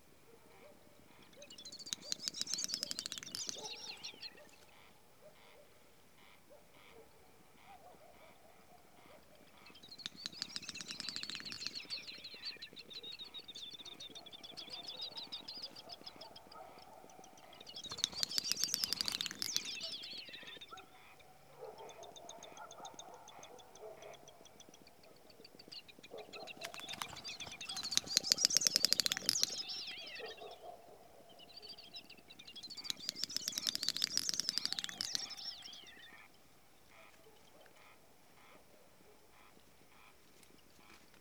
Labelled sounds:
Great Snipe (Gallinago media)